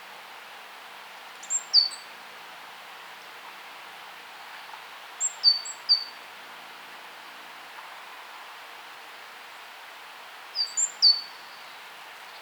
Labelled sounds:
Great Tit (Parus major)
- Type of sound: call